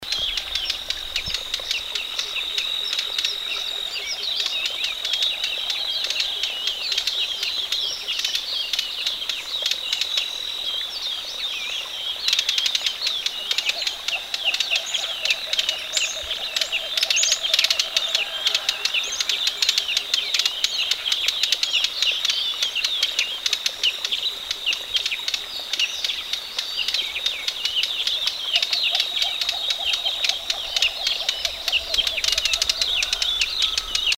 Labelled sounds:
Malagasy Brush Warbler (Nesillas typica)
- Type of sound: call
- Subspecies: typica
- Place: Andasibe, Perinet, Toamasina, Madagascar
- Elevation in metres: 950
- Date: 2013-11-04 09:00